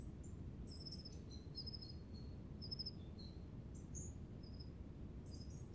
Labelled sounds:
Dunnock (Prunella modularis)
- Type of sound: flight call
- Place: Telpost Brobbelbies Zuid (Najaar) (near Uden), Uden, Noord-Brabant, Netherlands
- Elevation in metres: 20
- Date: 2021-10-28 08:30
- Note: Opname gemaakt met ASR op GSM en bewerkt met Audicity (Versterkt en Ruisonderdrukking)